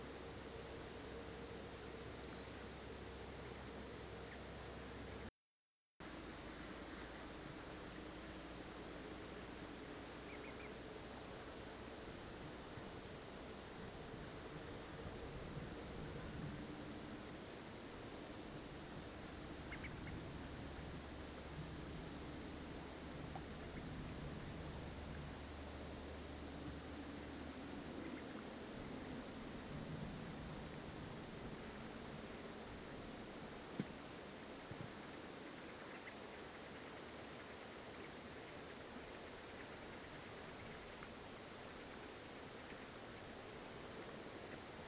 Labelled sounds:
Red-throated Thrush (Turdus ruficollis)
- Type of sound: nocturnal flight call
- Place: Nariin Hüryee, Tariat, Arkhangai, Mongolia
- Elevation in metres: 2100
- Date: 2022-09-08 06:00